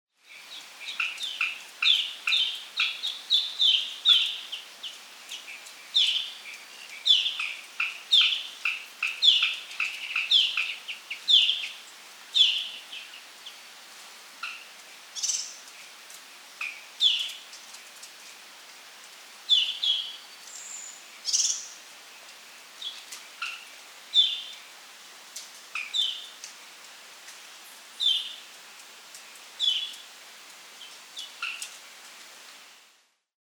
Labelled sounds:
Grey-throated White-eye (Zosterops rendovae)
- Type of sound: Call
- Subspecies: hamlini
- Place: Aiope headwaters, Kunua District, Autonomous Region of Bougainville, Papua New Guinea
- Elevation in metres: 1440
- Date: 2019-10-13 07:20